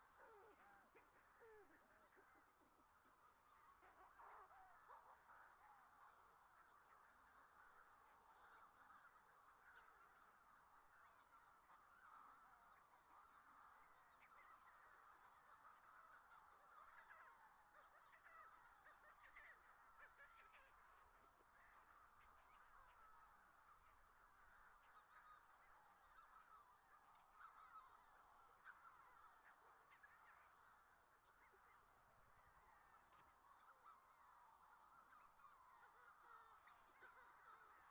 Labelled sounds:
Manx Shearwater (Puffinus puffinus)
- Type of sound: call